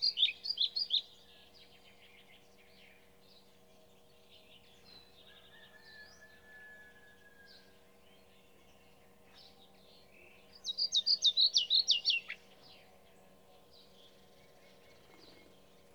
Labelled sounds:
European Pied Flycatcher (Ficedula hypoleuca)
- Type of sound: song